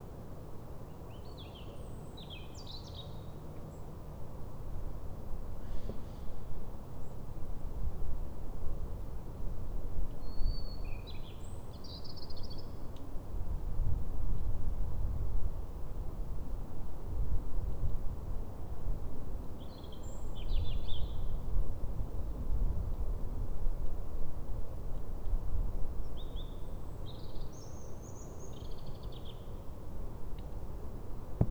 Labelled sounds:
European Robin (Erithacus rubecula)
- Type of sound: song
- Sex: male
- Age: adult
- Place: Mata da Machada, Portugal
- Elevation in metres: 10
- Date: 2022-06-14 19:12